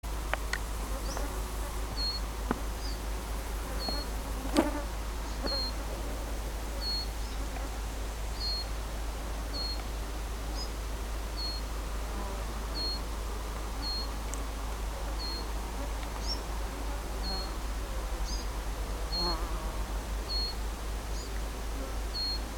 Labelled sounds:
Common Chiffchaff (Phylloscopus collybita)
- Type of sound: call
- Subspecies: tristis
- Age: adult, juvenile
- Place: Khonuu, Momskiy Natsional'nyy Ulus, Respublika Sakha (Yakutiya), Russian Federation
- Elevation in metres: 190
- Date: 2021-07-20 10:30